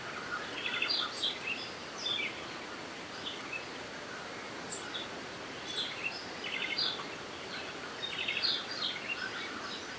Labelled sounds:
House Wren (Troglodytes aedon)
- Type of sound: song
- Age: adult
- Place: Maceió, Maceió, State of Alagoas, Brazil
- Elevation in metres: 60
- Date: 2022-01-08 5:34